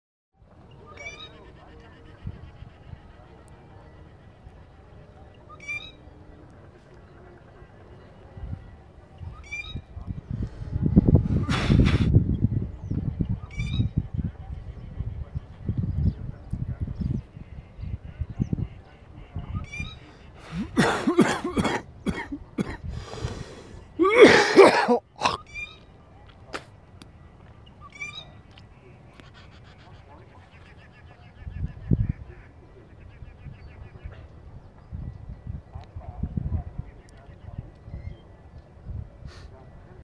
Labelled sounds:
Rufous Treepie (Dendrocitta vagabunda)
- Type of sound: duet, song
- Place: Varanasi, Chandauli, Uttar Pradesh, India
- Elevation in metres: 70
- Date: 2018-03-17 07:40
- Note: Two Rufous Treepies, one does the loud tu-keyy and the other responded silently shortly "pok". Quite close on a tree. Same birds recorded on XC603708 as well. Coordinates not exact (derived out of eBird route)